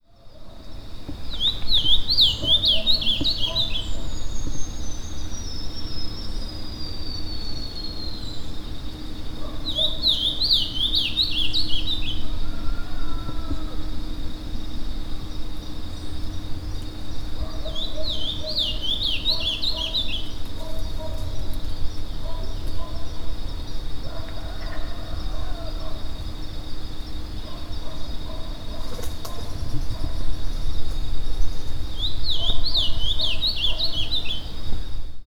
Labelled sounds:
Ultramarine Grosbeak (Cyanoloxia brissonii)
- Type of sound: song
- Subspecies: sterea
- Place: Candelaria, Misiónes, Argentina
- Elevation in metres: 220
- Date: 2015-05-30 09:00